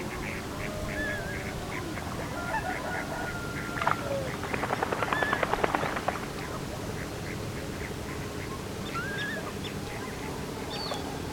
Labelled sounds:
Eurasian Coot (Fulica atra)
- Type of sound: begging call